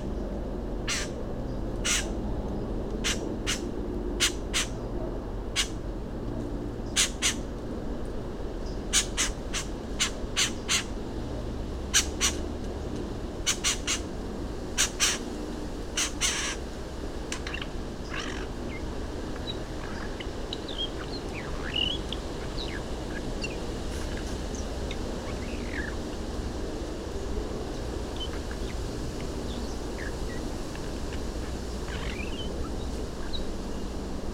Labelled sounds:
Black Catbird (Melanoptila glabrirostris)
- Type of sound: call, song
- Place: Chemuyil predio el venado Tulum, Quintana Roo, Mexico
- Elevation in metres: 10
- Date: 2018-12-03 07:30